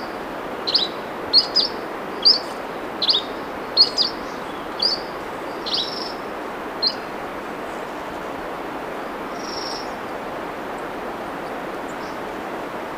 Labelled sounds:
Patagonian Sierra Finch (Phrygilus patagonicus)
- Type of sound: song